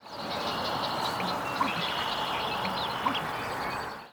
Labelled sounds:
American Bittern (Botaurus lentiginosus)
- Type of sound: song
- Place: Battelle Darby Metro Park - Wetlands, United States
- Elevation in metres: 280
- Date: 2018-05-06 08:50
- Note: Natural vocalization from wet grassy field on windy morning